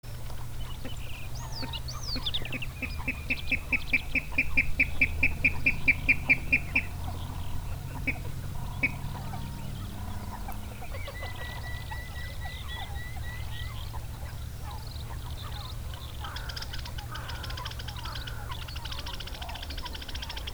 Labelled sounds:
Water Rail (Rallus aquaticus)
- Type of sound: call, song
- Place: Apanasenkovskiy rayon, Stavropolskiy kray, Russian Federation
- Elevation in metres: 10
- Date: 2017-04-14 05:30